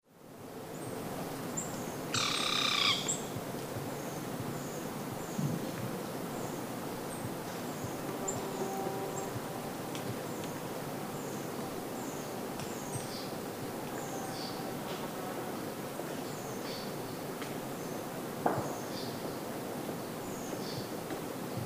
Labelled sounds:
Boat-billed Flycatcher (Megarynchus pitangua)
- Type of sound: song
- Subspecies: mexicanus
- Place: Paraiso Azul, Guatemala
- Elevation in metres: 1800
- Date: 2010-11-25 10:00
- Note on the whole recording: Evergreen forest. Filtered below 400 Hz